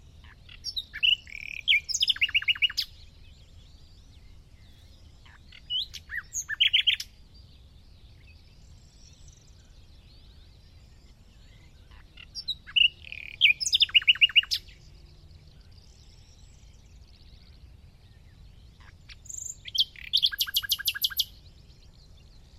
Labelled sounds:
Common Nightingale (Luscinia megarhynchos)
- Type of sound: song